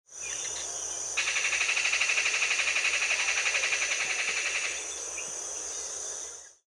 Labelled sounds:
Ringed Kingfisher (Megaceryle torquata)
- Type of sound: call
- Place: Two tanks road, Chiriqui Grande, Panama
- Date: 2015-03-04 17:00